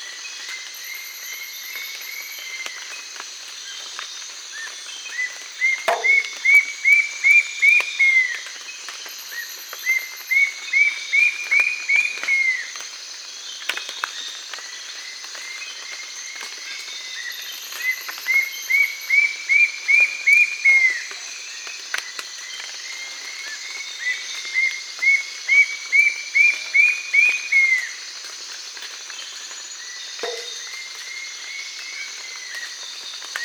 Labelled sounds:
Citron-bellied Attila (Attila citriniventris)
- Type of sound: song